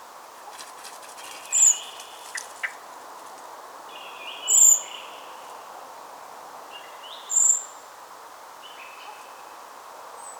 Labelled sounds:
Common Blackbird (Turdus merula)